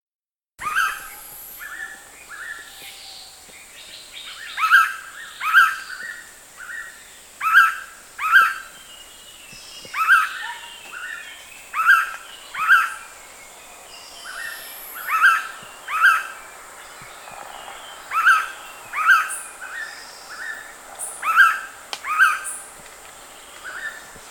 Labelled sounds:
Blue-winged Pitta (Pitta moluccensis)
- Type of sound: call
- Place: Kaeng Krachan National Park, Phetchaburi, Thailand
- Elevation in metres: 440
- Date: 2022-07-04 10:00
- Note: Recorded with my ZOOM H5 Handy Recorder. High Pass Filter applied with Audacity Same bird as XC736177 but now on the other side of the road, closer to me. Only saw the bird when flying across the road